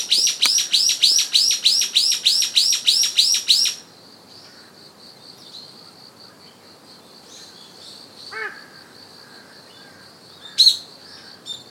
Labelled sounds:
Brown-eared Bulbul (Hypsipetes amaurotis)
- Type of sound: call, song
- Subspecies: stejnegeri
- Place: Taketomi-chō, Yaeyama-gun, Okinawa-ken, Japan
- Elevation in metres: 10
- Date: 2018-03-05 10:30